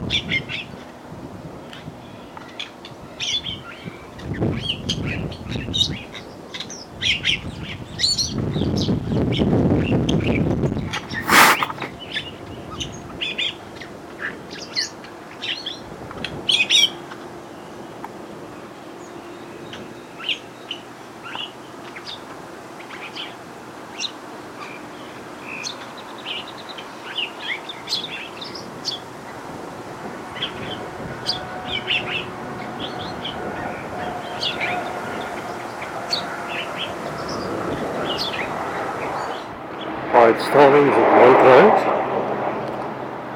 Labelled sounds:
Pied Starling (Lamprotornis bicolor)
- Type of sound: song
- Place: Qwa-Qwa (near Harrismith), Thabo Mofutsanyane, Free State, South Africa
- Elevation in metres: 1700
- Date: 2018-11-11 11:30